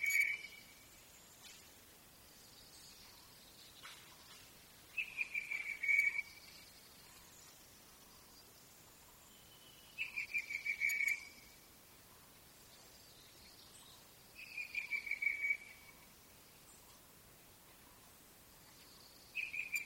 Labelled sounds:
Rusty-breasted Wren-Babbler (Gypsophila rufipectus)